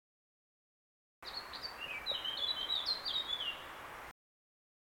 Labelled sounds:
Eurasian Blackcap (Sylvia atricapilla)
- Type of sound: song
- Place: eBird hotspot: Stawy Raszyńskie, Warsaw, Poland
- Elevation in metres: 110
- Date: 2022-05-05 09:30
- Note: Recorded with my ZOOM H5 Handy Recorder. High Pass Filter applied with Audacity. The bird was against the sun but looked ligh grey on the chest so it might be a White Throat. Really hard to come close as the bird kept quite when I was pottering about on the ground. Otherwise it was a loud song Thank s to LE ROY Renaud at xeno-canto for ID the bird with my sound recording